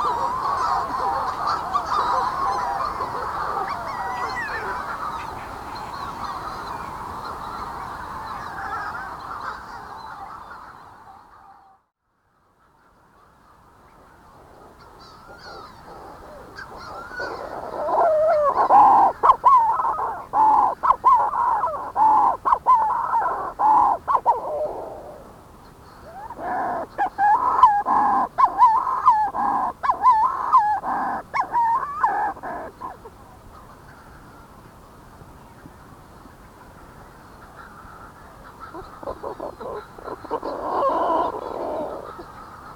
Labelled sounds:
Manx Shearwater (Puffinus puffinus)